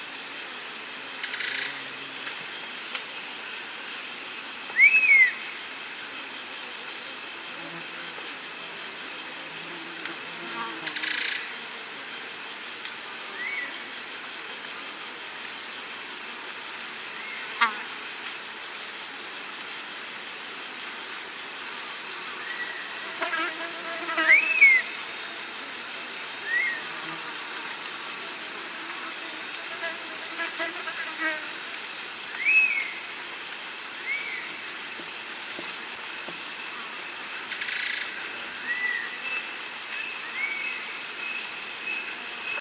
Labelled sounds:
Black Hawk-Eagle (Spizaetus tyrannus)
- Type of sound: flight call